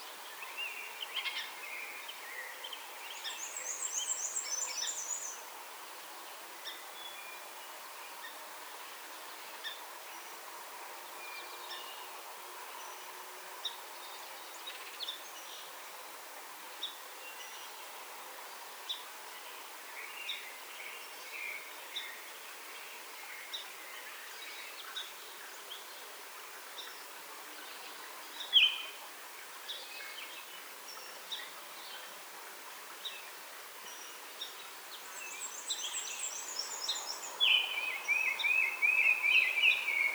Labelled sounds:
Baltimore Oriole (Icterus galbula)
- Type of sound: call